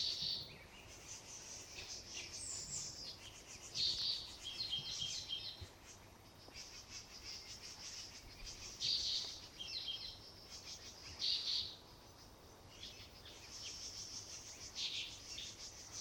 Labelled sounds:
Sultan Tit (Melanochlora sultanea)